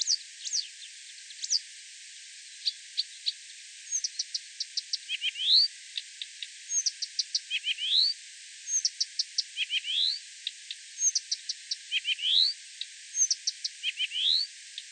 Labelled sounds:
Blyth's Reed Warbler (Acrocephalus dumetorum)